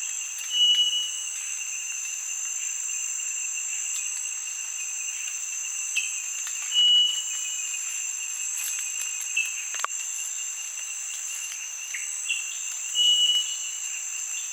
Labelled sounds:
Blackcap Illadopsis (Illadopsis cleaveri)
- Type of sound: song